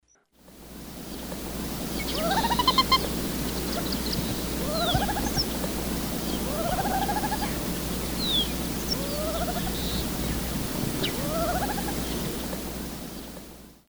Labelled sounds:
Peruvian Thick-knee (Burhinus superciliaris)
- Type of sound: call
- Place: Piura: Coto de Caza El Angolo, Peru
- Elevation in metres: 100